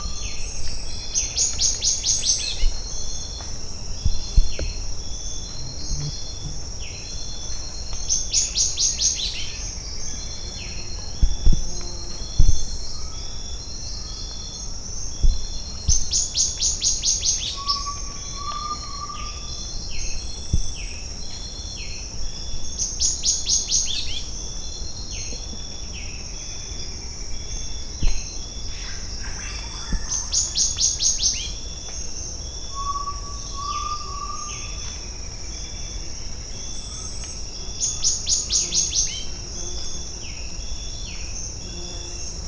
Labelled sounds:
Plain Xenops (Xenops minutus)
- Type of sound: song
- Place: Puesto Militar de Abuna, Pando, BO, Bolivia
- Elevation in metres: 150
- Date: 2005-11-07 05:47
- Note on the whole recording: track T332. Habitat: Secondary, disturbed riverine forest. Weather: Overcast. Perch height: 10m. Distance to observer: 5m. Id-ed by: Voice; not seen. Sex of main vocalizer: ?. Number vocalizing: 1